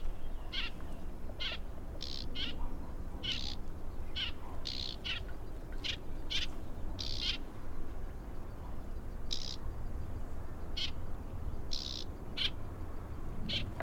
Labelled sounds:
Eurasian Reed Warbler (Acrocephalus scirpaceus)
- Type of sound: begging call, call
- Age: adult, juvenile
- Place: Vasche di Maccarese, Città Metropolitana di Roma, Lazio, Italy
- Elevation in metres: 0
- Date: 2021-08-08 06:00
- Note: Adult and juvenile calling and responding in thick cover